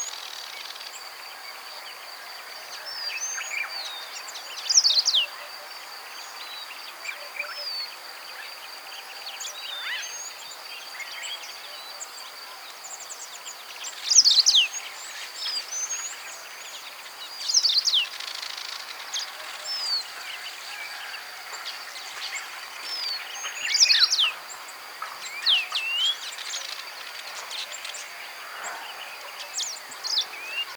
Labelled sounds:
Reichenow's Seedeater (Crithagra reichenowi)
- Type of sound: song